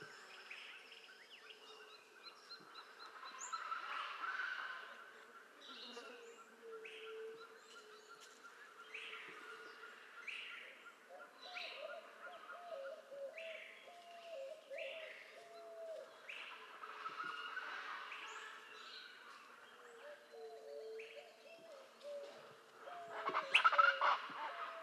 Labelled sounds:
Rufous-bellied Chachalaca (Ortalis wagleri)
- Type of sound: song